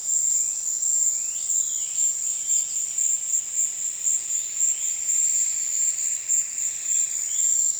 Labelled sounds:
Cinereous Antshrike (Thamnomanes caesius)